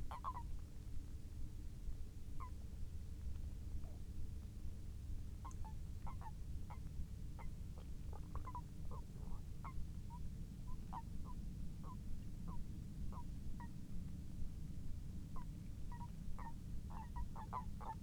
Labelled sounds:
Common Toad (Bufo bufo)
- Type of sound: advertisement call